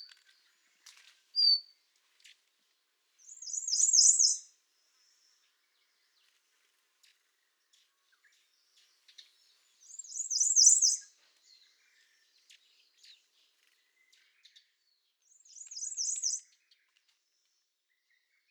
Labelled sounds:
Ijima's Leaf Warbler (Phylloscopus ijimae)
- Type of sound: call, song
- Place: Miyakejima--Tairo-ike, Japan
- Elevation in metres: 20
- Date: 2009-06-08 06:00
- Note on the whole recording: Native shrubland, garden. Normalised, 12dB HP 2.5kHz